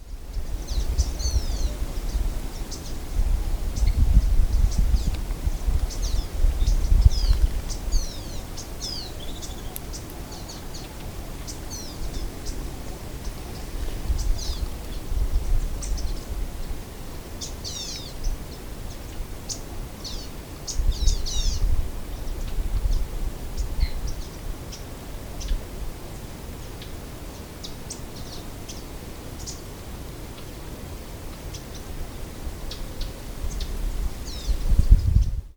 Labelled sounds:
Black-rumped Waxbill (Estrilda troglodytes)
- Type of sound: call, song
- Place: Gonse Forest, Burkina Faso
- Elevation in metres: 280
- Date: 2013-03-24 08:00
- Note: Calls by small flock, with some Red-headed Queleas. Fairly windy conditions